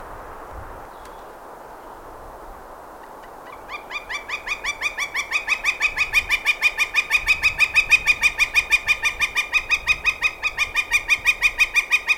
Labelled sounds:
Northern Flicker (Colaptes auratus)
- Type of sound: call
- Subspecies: collaris
- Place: Barfoot Park, Cochise County, Arizona, United States
- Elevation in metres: 2500
- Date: 2016-05-21 10:00